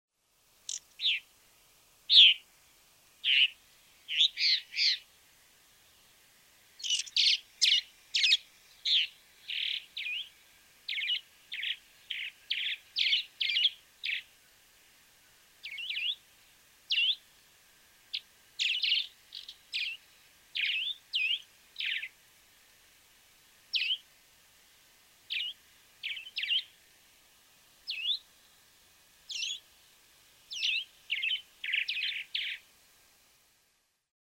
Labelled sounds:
Purple Martin (Progne subis)
- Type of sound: alarm call
- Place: Acambuco, Tartagal, Salta, Argentina
- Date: 2005-10-05